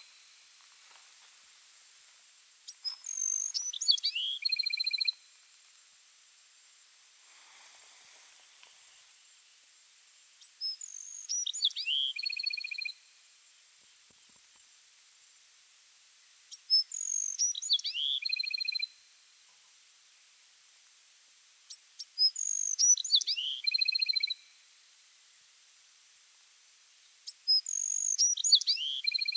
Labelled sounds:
Bewick's Wren (Thryomanes bewickii)
- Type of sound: song